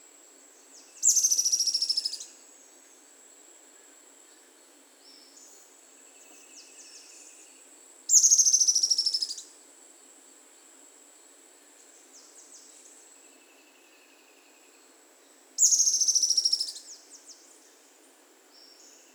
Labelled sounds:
Ornate Stipplethroat (Epinecrophylla ornata)
- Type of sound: song